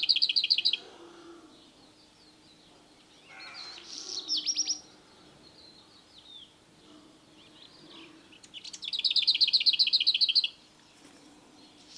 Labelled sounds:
Lesser Whitethroat (Curruca curruca)
- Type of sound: song